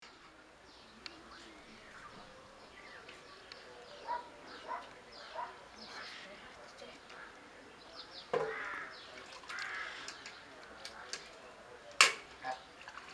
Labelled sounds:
Eurasian Jay (Garrulus glandarius)
- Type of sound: call
- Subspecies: glandarius
- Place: Toky, Pidvolochys'kyi district, Ternopil's'ka oblast, Ukraine
- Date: 2017-07-06 07:08